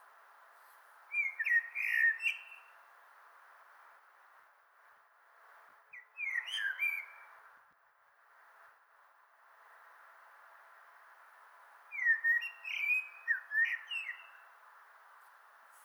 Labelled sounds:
Common Blackbird (Turdus merula)
- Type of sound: song